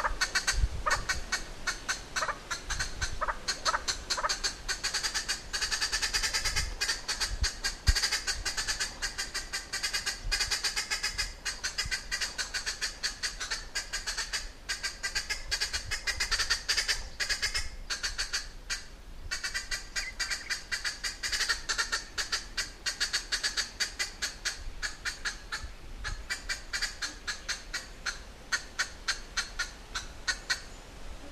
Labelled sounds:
Green Wood Hoopoe (Phoeniculus purpureus)
- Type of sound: call